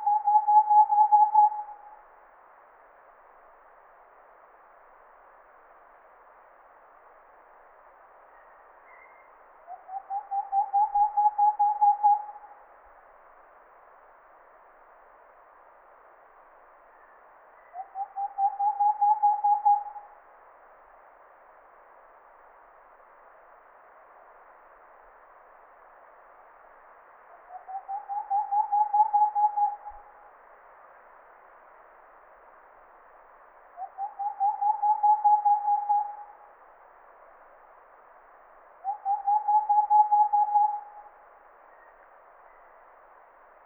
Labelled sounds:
Boreal Owl (Aegolius funereus)
- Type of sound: song